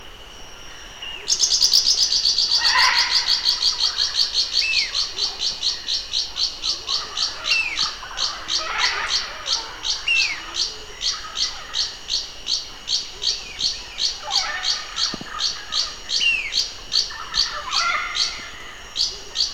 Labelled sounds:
Rufous-bellied Antwren (Isleria guttata)
- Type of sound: alarm call
- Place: Lower Rio Caura area, Bolivar, Venezuela
- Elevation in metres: 50
- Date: 1997-03-25 06:30
- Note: ID certainty 100%. (Archiv. tape 57 side B track 6 seq. A)